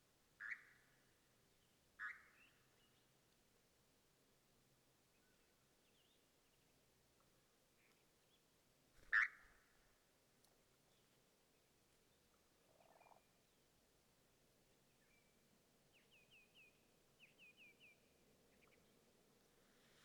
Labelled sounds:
European Nightjar (Caprimulgus europaeus)